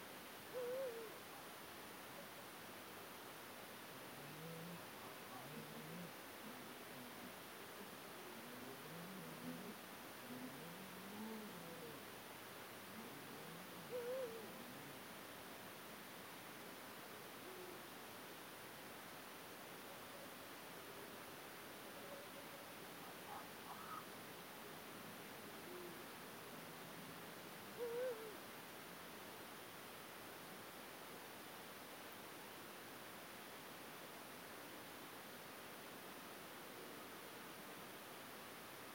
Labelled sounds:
Eurasian Eagle-Owl (Bubo bubo)
- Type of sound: song